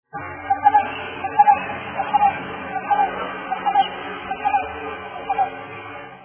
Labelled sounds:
Brown-headed Barbet (Psilopogon zeylanicus)
- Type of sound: call, song
- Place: Sancordem VP (near Surla), North Goa, Goa, India
- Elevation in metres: 60
- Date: 2014-10-31 10:00